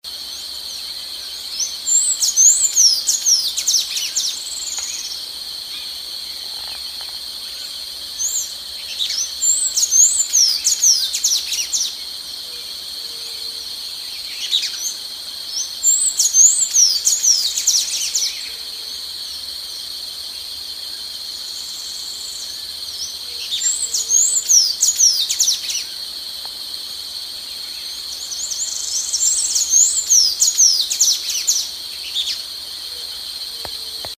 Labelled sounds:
Sayaca Tanager (Thraupis sayaca)
- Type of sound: song
- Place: Parque Nacional Chaco, Chaco, Argentina
- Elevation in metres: 80
- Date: 2016-11-03 08:30
- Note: Singing and calling from about 20ft up in a tree along one of the main trails through the Quebrachal area of the park. Amplified and high pass filter with Audacity